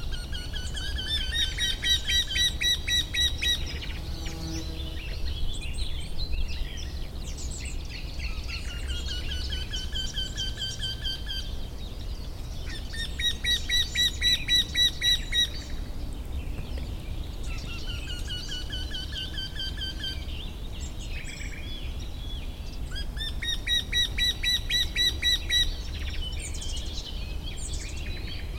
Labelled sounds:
Eurasian Wryneck (Jynx torquilla)
- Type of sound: song